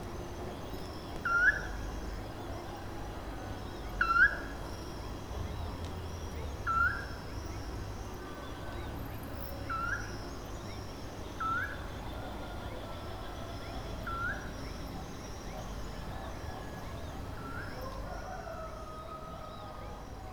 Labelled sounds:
Short-tailed Nighthawk (Lurocalis semitorquatus)
- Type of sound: song
- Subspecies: nattererii
- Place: Puerto Iguazú, Misiones, Argentina
- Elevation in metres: 160
- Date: 2022-12-09 04:42
- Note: Vocalizando mientras se desplazaba por las calles de Puerto Iguazu. Singing in the streets of Puerto Iguazu